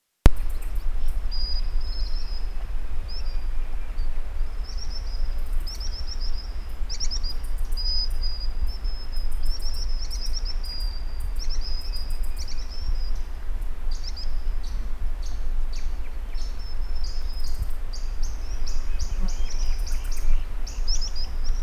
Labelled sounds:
Swallow-winged Puffbird (Chelidoptera tenebrosa)
- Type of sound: song
- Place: Macarani, Bahia, Brazil
- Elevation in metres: 320
- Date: 2016-09-21 13:00
- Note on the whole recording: High in the canopy. No dossel da floresta